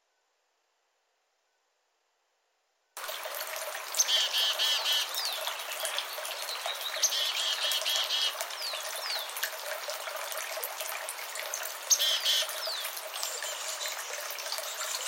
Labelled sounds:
Black-capped Chickadee (Poecile atricapillus)